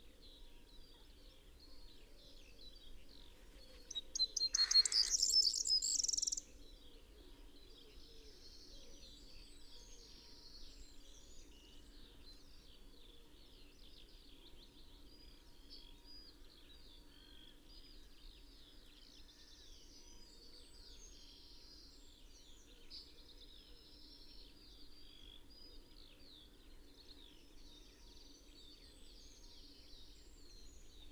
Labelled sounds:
Corn Bunting (Emberiza calandra)
- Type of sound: song